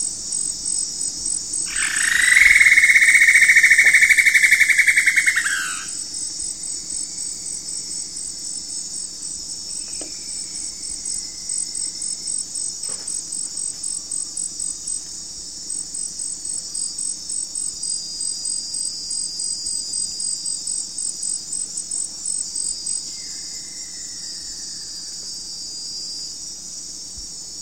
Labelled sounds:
Cinnamon-throated Woodcreeper (Dendrexetastes rufigula)
- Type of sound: song